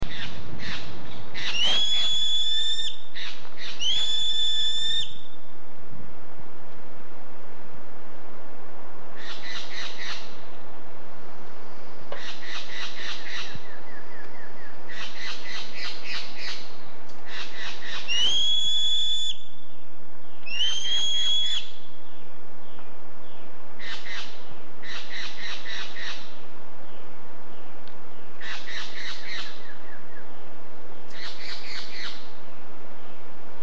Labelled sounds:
Mantled Hawk (Pseudastur polionotus)
- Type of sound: call
- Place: Reserva Ecológica de Guapiaçu, RJ, Brazil
- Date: 2007-06-13 13:55